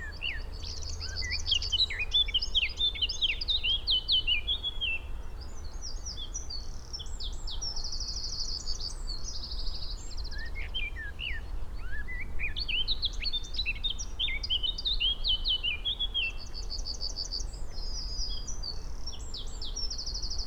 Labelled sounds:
Eurasian Blackcap (Sylvia atricapilla)
- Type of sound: song